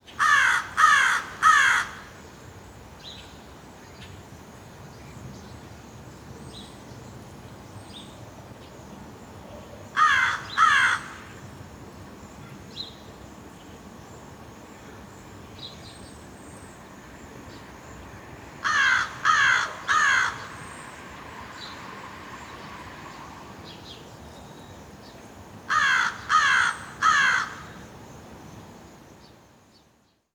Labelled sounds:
American Crow (Corvus brachyrhynchos)
- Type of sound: call
- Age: adult
- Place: Upper Queen's Park Stratford (near Stratford), Perth County, Ontario, Canada
- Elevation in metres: 360
- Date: 2018-08-03 08:00
- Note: Stereo spaced EM172s. In trees in residential area